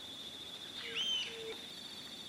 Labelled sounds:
Rufous-tailed Jacamar (Galbula ruficauda)
- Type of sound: call
- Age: adult
- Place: Caturaí-Goiás Rio dos peixes, Brazil
- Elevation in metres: 700
- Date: 2023-05-09 6:26
- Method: in the hand